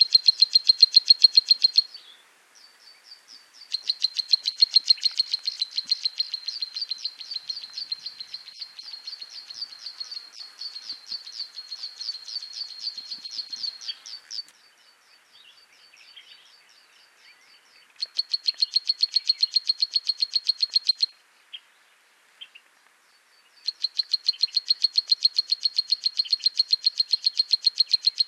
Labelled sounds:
Karoo Prinia (Prinia maculosa)
- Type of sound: song